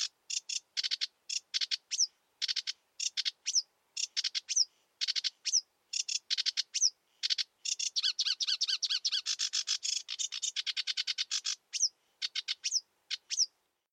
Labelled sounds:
Sedge Warbler (Acrocephalus schoenobaenus)
- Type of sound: song